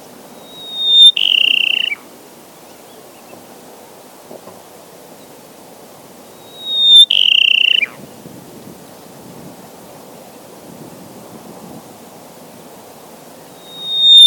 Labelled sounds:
African Rock Pipit (Anthus crenatus)
- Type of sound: song